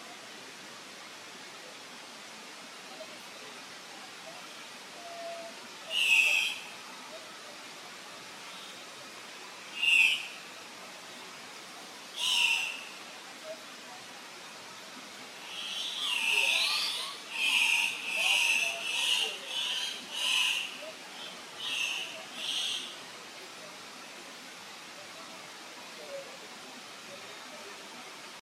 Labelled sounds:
Andean Cock-of-the-rock (Rupicola peruvianus)
- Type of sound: displaying at the lek